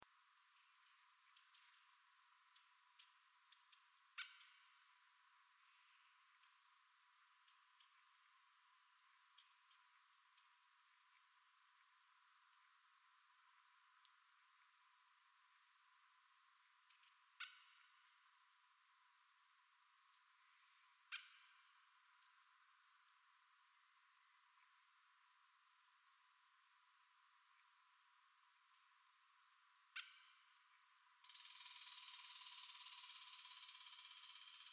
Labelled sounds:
Cooper's Hawk (Accipiter cooperii)
- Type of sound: elk bugle, squirrel chatter
- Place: Coconino National Forest (near Payson), Coconino County, Arizona, United States
- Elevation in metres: 2300
- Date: 2019-08-24 05:36